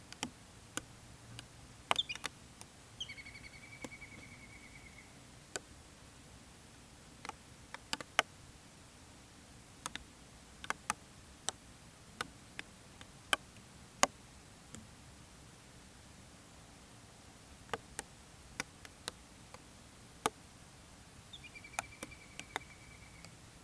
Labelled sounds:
Little Grebe (Tachybaptus ruficollis)
- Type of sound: nocturnal flight call
- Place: Great Britain (near Dunfermline), Fife, Scotland, United Kingdom
- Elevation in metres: 80
- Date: 2020-06-21 01:58